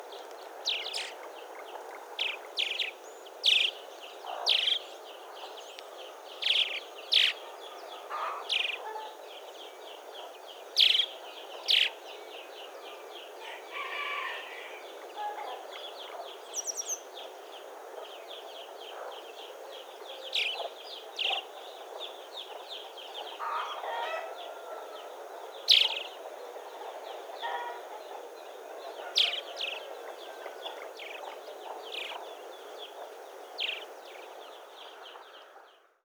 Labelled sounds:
Grey-breasted Martin (Progne chalybea)
- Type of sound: call
- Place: Ayampe, Manabi, Ecuador
- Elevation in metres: 220
- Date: 2023-01-26 07:00